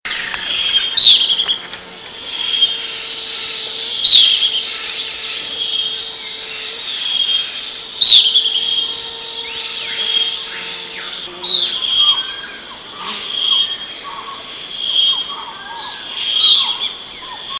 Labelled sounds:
Euler's Flycatcher (Lathrotriccus euleri)
- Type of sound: call
- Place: Dekma, Santa Cruz, Bolivia
- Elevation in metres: 220
- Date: 2017-11-24 08:00